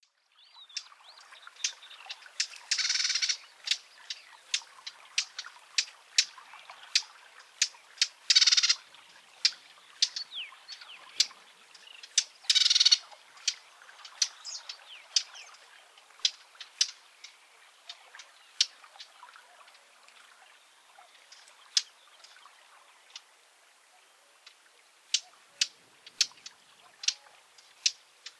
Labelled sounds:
Lesser Whitethroat (Curruca curruca)
- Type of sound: call
- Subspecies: blythi
- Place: Nura valley, Aqmola province, Kazakhstan
- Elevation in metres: 320
- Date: 2013-05-13 08:30
- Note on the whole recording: several call-types